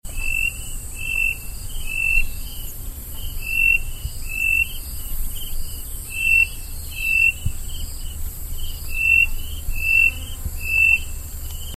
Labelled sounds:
Barred Wren-Warbler (Calamonastes fasciolatus)
- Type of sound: call
- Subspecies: europhilus
- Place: Nylsvley Nature Reserve, South Africa
- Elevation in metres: 1110
- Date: 2009-12-21 10:18